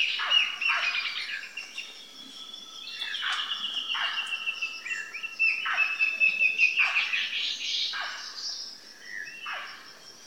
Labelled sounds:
Manicore Warbling Antbird (Hypocnemis rondoni)
- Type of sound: song